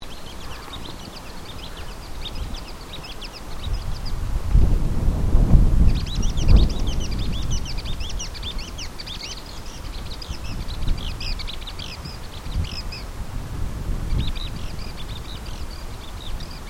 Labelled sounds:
Mountain Swiftlet (Aerodramus hirundinaceus)
- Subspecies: hirundinaceus
- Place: Grasberg, Freeport, Snow Mts, Papua, Indonesia
- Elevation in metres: 3800
- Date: 2000-08-02 11:47